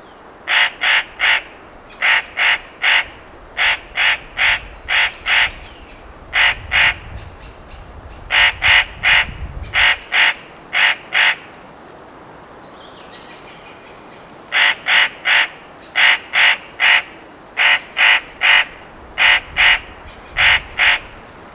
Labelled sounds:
Spotted Nutcracker (Nucifraga caryocatactes)